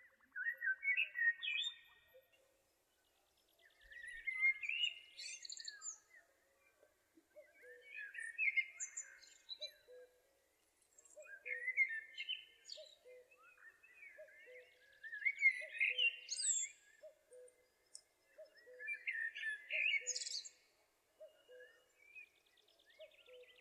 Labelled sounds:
Common Blackbird (Turdus merula)
- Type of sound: dusk song